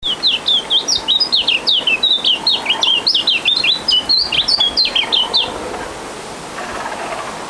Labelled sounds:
Pemba White-eye (Zosterops vaughani)
- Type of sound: song
- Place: North tip of Pemba, Tanzania
- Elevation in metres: 0
- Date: 2011-07-30